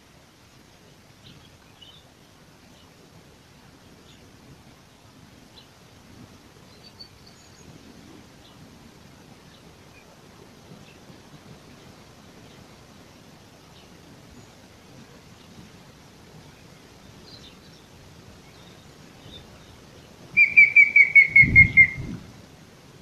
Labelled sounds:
Grey-headed Woodpecker (Picus canus)
- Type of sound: song